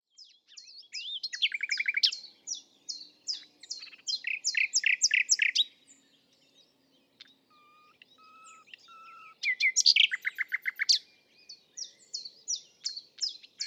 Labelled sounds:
Common Nightingale (Luscinia megarhynchos)
- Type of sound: song
- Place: Arrondissement de Parthenay (near Saurais), Deux-Sèvres, Nouvelle-Aquitaine, France
- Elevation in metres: 190
- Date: 2024-04-11 08:01